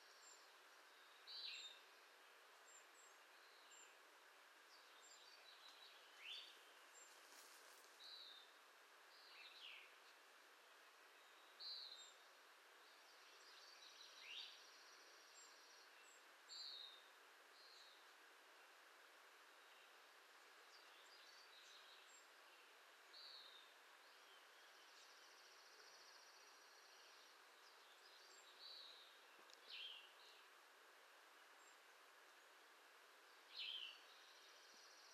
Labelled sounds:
Eared Quetzal (Euptilotis neoxenus)